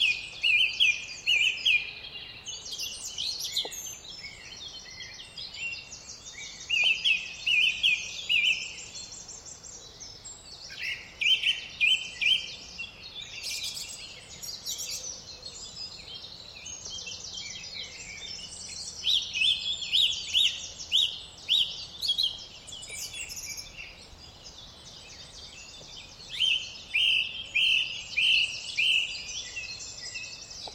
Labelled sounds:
Song Thrush (Turdus philomelos)
- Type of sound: song